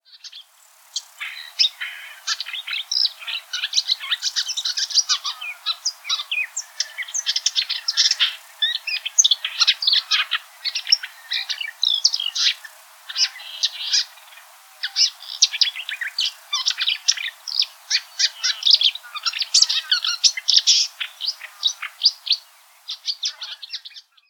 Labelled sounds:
Marsh Warbler (Acrocephalus palustris)
- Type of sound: song
- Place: City of Matlosana (near Klerksdorp), Southern DC, North West, South Africa
- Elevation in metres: 1300
- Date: 2021-02-21 16:30
- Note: Bird calling from dense foliage in thorny bush